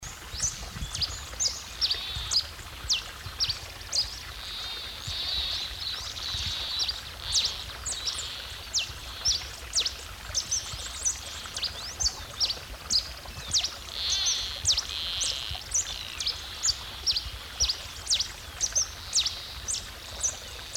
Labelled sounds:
Tucuman Mountain Finch (Poospiza baeri)
- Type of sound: song
- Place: Salta: Finca El Candado, Argentina
- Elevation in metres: 2860
- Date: 2015-01-22 06:57
- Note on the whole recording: Bushy canyon in open grassland